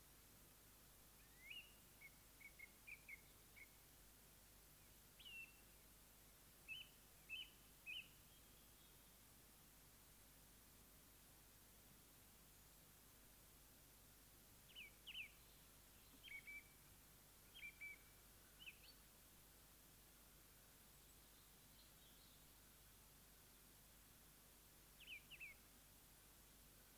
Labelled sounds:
Song Thrush (Turdus philomelos)
- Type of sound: song